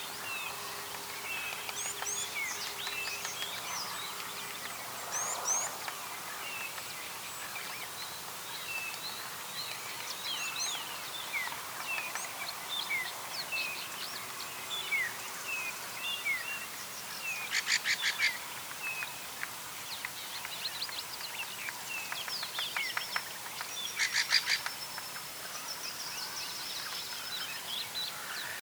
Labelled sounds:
Cardinal Woodpecker (Dendropicos fuscescens)
- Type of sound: call